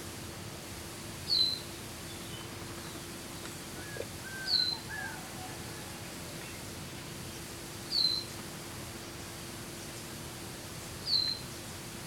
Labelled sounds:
Andean Slaty Thrush (Turdus nigriceps)
- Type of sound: call, song
- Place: Azuay: upper Yunguilla Valley, Ecuador
- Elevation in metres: 1775
- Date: 2004-03-01 09:30